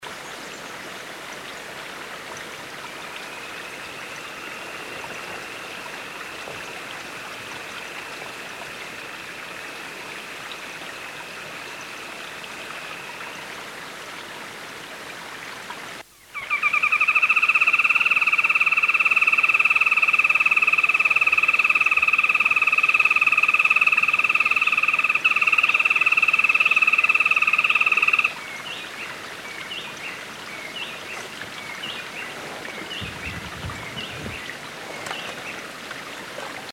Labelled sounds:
Spillmann's Tapaculo (Scytalopus spillmanni)
- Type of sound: song
- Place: Antioquia: Páramo de Frontino, Colombia
- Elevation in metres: 3150
- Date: 2004-08-14 16:30